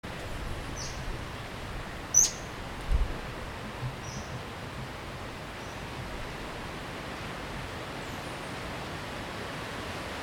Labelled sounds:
Green Hermit (Phaethornis guy)
- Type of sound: flight call
- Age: adult
- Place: La Fortuna (near El Castillo), San Ramón, Alajuela Province, Costa Rica
- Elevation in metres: 750
- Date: 2017-01-12 12:30